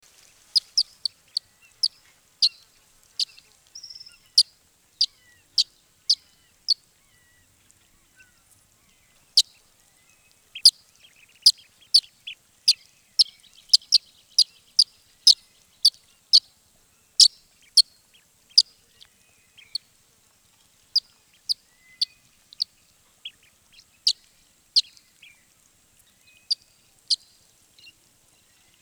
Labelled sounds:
White-rumped Sandpiper (Calidris fuscicollis)
- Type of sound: call
- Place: Puerto Hamburgo, Riberalta, Beni, Bolivia
- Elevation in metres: 130
- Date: 2013-08-30 16:00
- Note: natural vocalization; calls from a single bird that was part of a larger flock of this species (and a few other shorebird species) on exposed mudflats along the Rio Beni. These calls given while perched